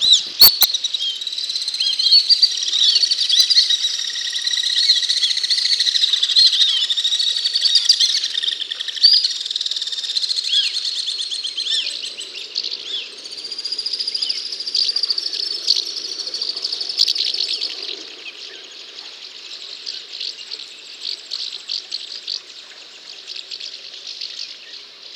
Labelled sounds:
Alpine Swift (Tachymarptis melba)
- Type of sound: begging call, call, flight call
- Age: adult, nestling
- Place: Monfragüe (near Torrejón el Rubio), Cáceres, Extremadura, Spain
- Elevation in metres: 260
- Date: 2023-06-06 07:00